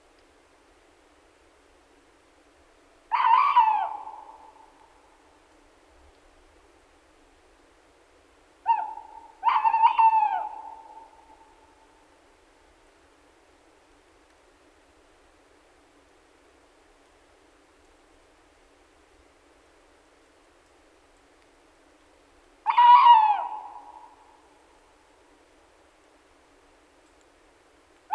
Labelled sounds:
Tawny Owl (Strix aluco)
- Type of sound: song